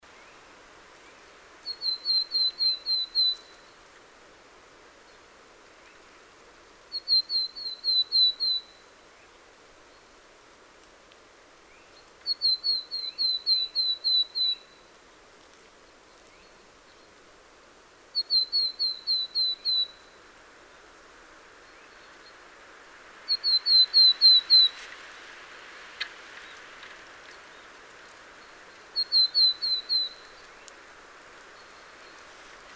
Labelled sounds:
Willow Tit (Poecile montanus)
- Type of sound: song
- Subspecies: salicarius
- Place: Dębowa Kłoda, Parczew County, Lublin Voivodeship, Poland
- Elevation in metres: 170
- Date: 2011-04-10 14:00
- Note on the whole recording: Same bird as XC128003